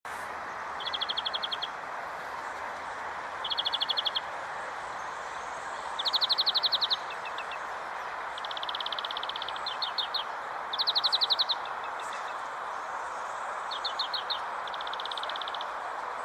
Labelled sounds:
European Greenfinch (Chloris chloris)
- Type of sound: song
- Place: Antiguo Cauce del Rio Túria de València, Valencia, Comunidad Valenciana, Spain
- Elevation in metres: 10
- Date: 2019-06-23 10:46